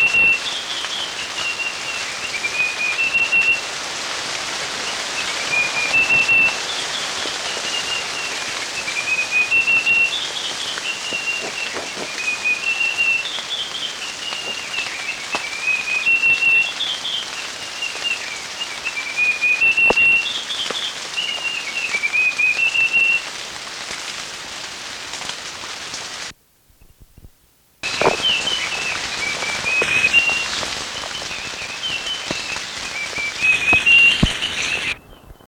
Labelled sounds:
Russet-crowned Warbler (Myiothlypis coronata)
- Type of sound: song